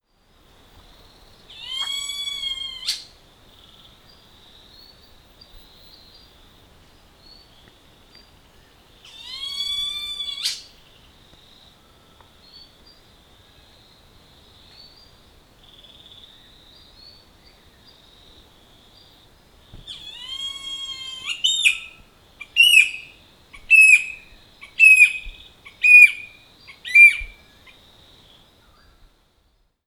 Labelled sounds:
White-throated Woodcreeper (Xiphocolaptes albicollis)
- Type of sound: call, song
- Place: Santo André, Santo André, São Paulo, Brazil
- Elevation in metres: 900
- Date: 2020-10-10 18:00